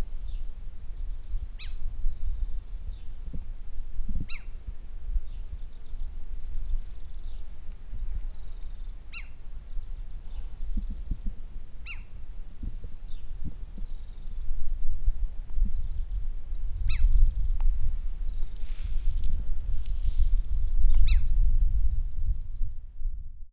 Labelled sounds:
Little Owl (Athene noctua)
- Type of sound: call